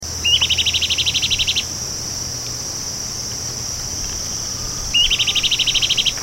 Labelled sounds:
Bran-colored Flycatcher (Myiophobus fasciatus)
- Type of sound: song
- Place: Viçosa, Minas Gerais, Brazil
- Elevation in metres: 800
- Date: 2011-05-12 09:30